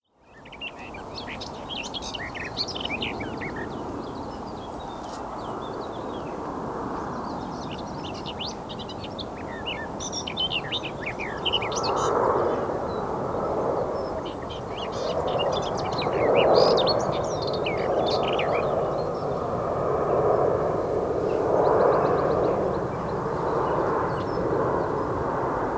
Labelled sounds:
Garden Warbler (Sylvia borin)
- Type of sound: song
- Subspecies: borin
- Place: Great Britain (near Old Windsor), Windsor and Maidenhead, England, United Kingdom
- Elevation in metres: 20
- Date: 2019-04-22 10:00